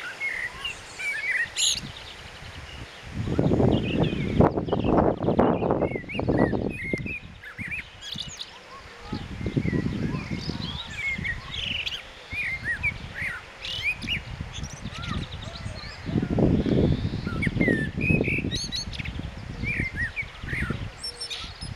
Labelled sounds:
Common Blackbird (Turdus merula)
- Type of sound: song